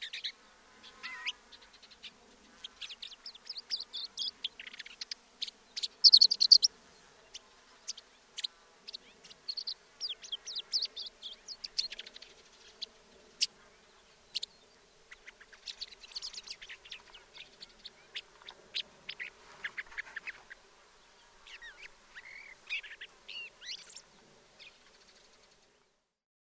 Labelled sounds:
Red-tailed Shrike (Lanius phoenicuroides)
- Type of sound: song